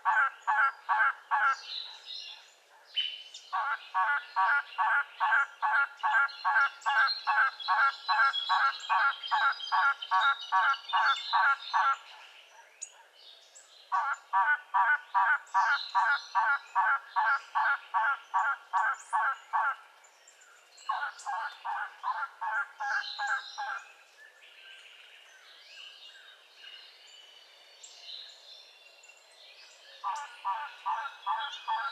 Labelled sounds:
Elegant Trogon (Trogon elegans)
- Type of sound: song